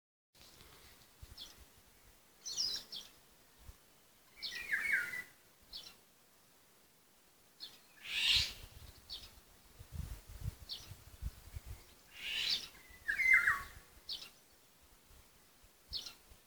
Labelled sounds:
Eurasian Golden Oriole (Oriolus oriolus)
- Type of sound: alarm call, song
- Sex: male
- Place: Šušara, Južnobanatski okrug, Vojvodina, Serbia
- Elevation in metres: 20
- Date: 2015-05-02 14:00